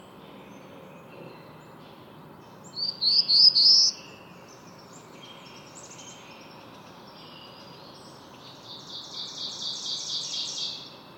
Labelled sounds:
Black-throated Blue Warbler (Setophaga caerulescens)
- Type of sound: song
- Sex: male
- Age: adult
- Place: Bartell Trail Head (near Brookline), Hillsborough County, New Hampshire, United States
- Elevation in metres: 130
- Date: 2021-05-14 06:00